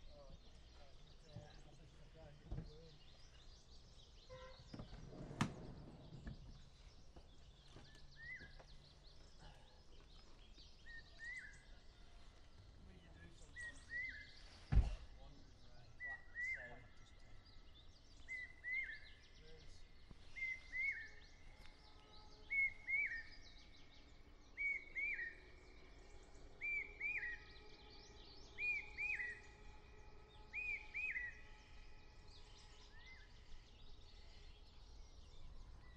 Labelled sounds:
Large Hawk-Cuckoo (Hierococcyx sparverioides)
- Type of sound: song